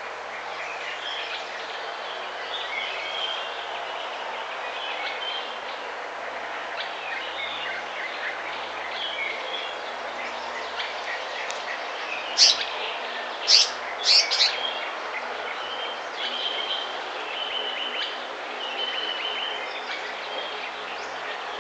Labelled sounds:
African Paradise Flycatcher (Terpsiphone viridis)
- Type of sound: call